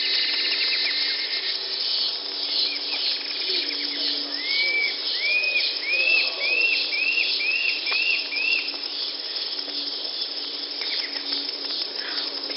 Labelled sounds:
Tufted Antshrike (Mackenziaena severa)